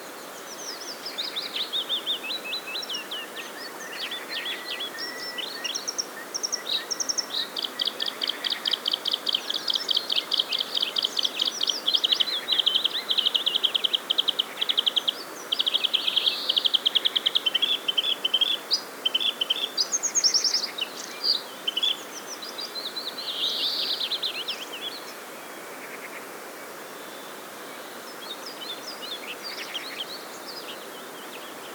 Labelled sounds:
Bluethroat (Luscinia svecica)